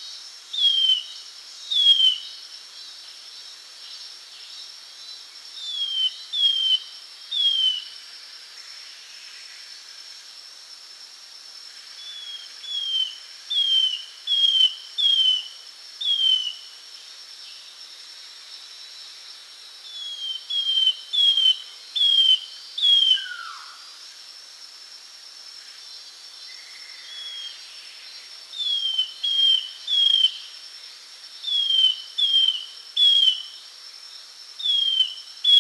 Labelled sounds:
Alagoas Antwren (Myrmotherula snowi)